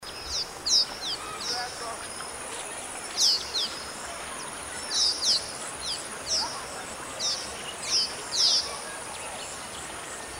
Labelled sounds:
Lesser Striped Swallow (Cecropis abyssinica)
- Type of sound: call
- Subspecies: maxima
- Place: Boseme Inn, Mundemba, Cameroon
- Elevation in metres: 100
- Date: 2012-03-28
- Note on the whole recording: several birds in flight over the hotel